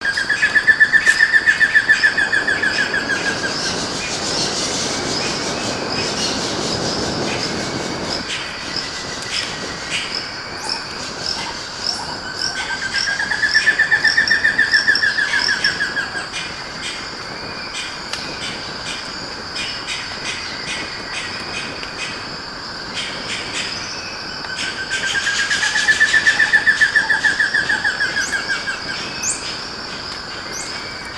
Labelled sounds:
Buff-throated Woodcreeper (Xiphorhynchus guttatus)
- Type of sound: song
- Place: Macapá, Macapá, State of Amapá, Brazil
- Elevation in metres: 20
- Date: 2016-03-20 09:00